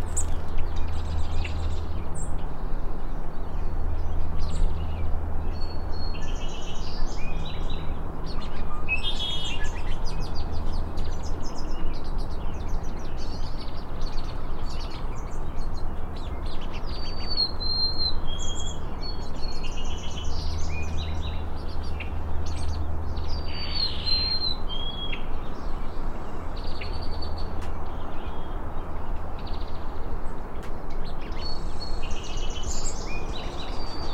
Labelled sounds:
Golden-crowned Sparrow (Zonotrichia atricapilla)